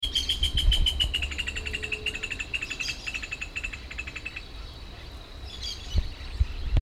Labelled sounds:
Russet-crowned Crake (Rufirallus viridis)
- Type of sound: call
- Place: Iporá, State of Goiás, Brazil
- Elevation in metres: 600
- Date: 2015-05-13 07:31
- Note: The same specimen after playback